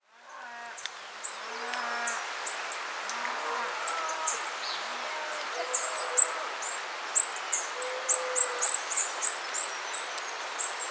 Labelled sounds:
Moustached Brushfinch (Atlapetes albofrenatus)
- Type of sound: call
- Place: Reserva San Rafael, Vereda La Aguadita, Fusafasugá, Cundinamarca, Colombia
- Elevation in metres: 2000
- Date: 2015-05-09 13:39
- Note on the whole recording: Calls from entangled ferns in secondary forest. Distance: 30 m to mic. ID accurancy: 90%. Habitat: Secondary montane forest. Code: 150509_2402. TASCAM DR 100 MKII with internal mic